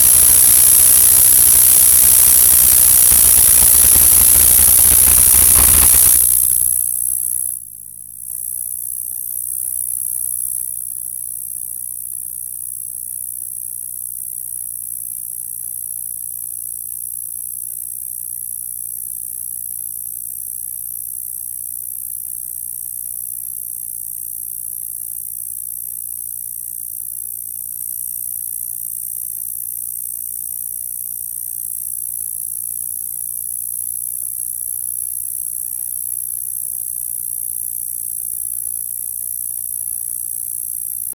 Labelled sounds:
Bradyporus macrogaster
- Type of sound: calling song